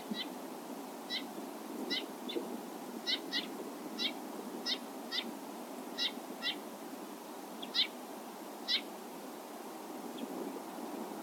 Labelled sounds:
Eurasian Tree Sparrow (Passer montanus)